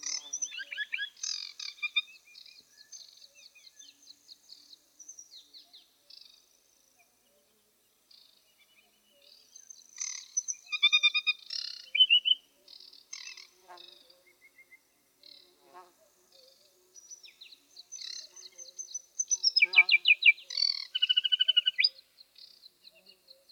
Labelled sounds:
Aquatic Warbler (Acrocephalus paludicola)
- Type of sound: song